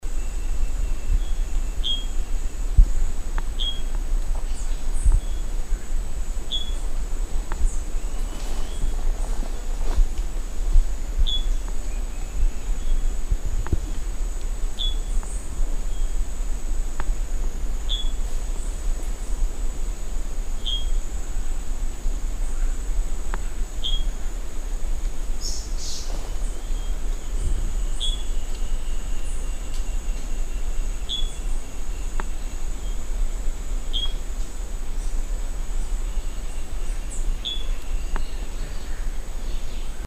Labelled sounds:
Fiery-capped Manakin (Machaeropterus pyrocephalus)
- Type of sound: song
- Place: Pousada Rio Azul, PA, Brazil
- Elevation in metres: 230
- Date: 2007-10-08 10:27
- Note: trip report